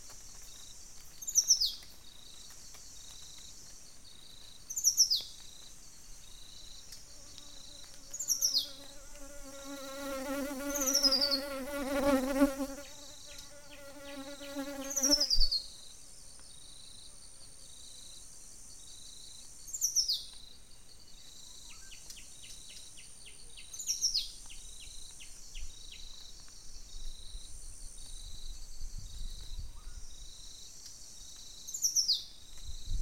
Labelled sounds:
Blue-throated Brown Sunbird (Cyanomitra cyanolaema)
- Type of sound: song
- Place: Lompole, Bandundu, Mai-Ndombe, Congo (Democratic Republic)
- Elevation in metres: 360
- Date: 2022-12-16